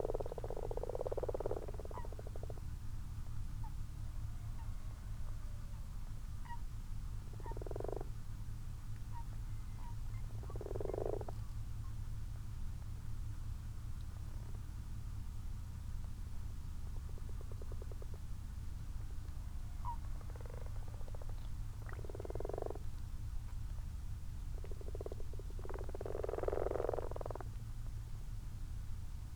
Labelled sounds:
Common Frog (Rana temporaria)
- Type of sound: advertisement call